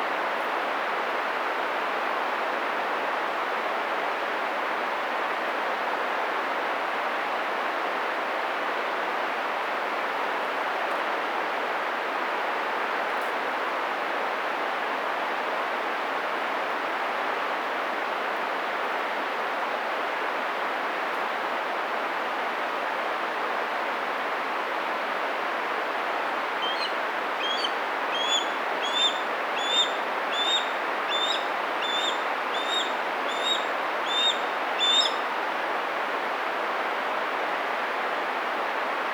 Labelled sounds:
Harris's Hawk (Parabuteo unicinctus)